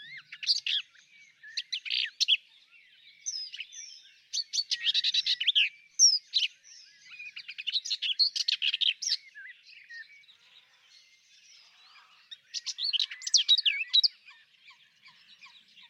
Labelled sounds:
Common Whitethroat (Curruca communis)
- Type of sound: song